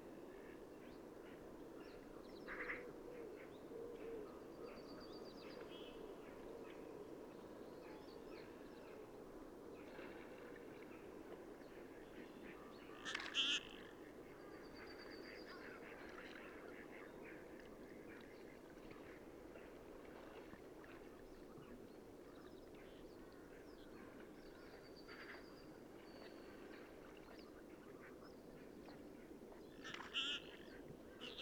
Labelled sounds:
Common Goldeneye (Bucephala clangula)